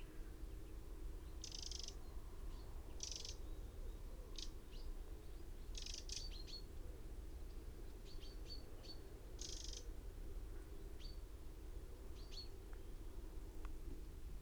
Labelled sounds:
Eurasian Wren (Troglodytes troglodytes)
- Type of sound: call